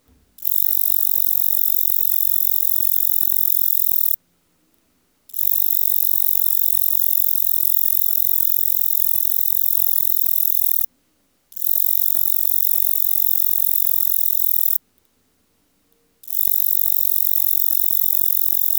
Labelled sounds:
Roesel’s Bush-cricket (Roeseliana roeselii)
- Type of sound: calling song
- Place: Susteren, near IJzerenbos, Netherlands
- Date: 1992-09-22